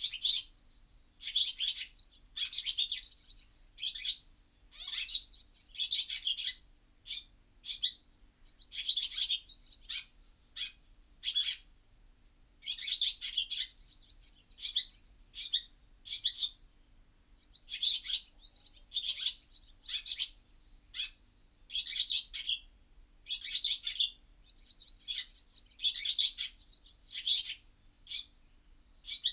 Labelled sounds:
Barn Swallow (Hirundo rustica)
- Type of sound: song